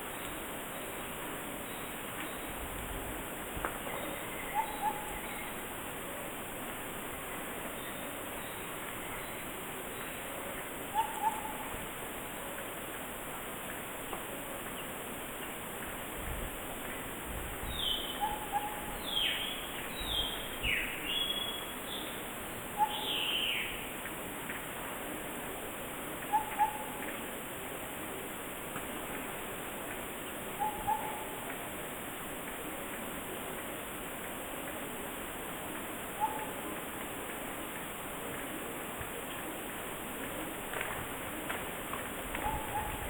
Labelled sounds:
Black-fronted Bushshrike (Chlorophoneus nigrifrons)
- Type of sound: song